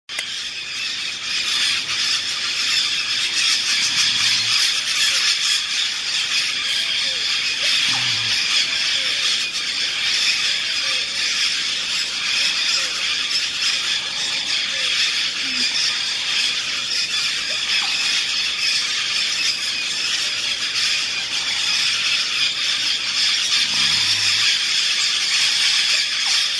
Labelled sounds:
White-winged Parakeet (Brotogeris versicolurus)
- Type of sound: song
- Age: adult
- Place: Leticia, Leticia, Amazonas, Colombia
- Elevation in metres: 90
- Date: 2018-10-22 11:00
- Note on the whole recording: Se observó una gran bandada de esta especie, alimentándose de mangos maduros en el jardín de la estación experimental de primates de Leticia - FIDIC, en la zona urbana de la ciudad de Leticia